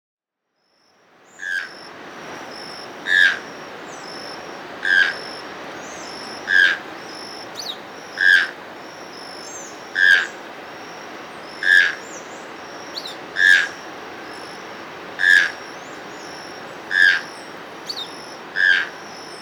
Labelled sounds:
Channel-billed Toucan (Ramphastos vitellinus)
- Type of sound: song
- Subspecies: ariel
- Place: Guarau, Peruibe, Sao Paulo, Brazil
- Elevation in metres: 30
- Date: 2021-04-10 17:01
- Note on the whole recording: Natural song. Minimal high pass filter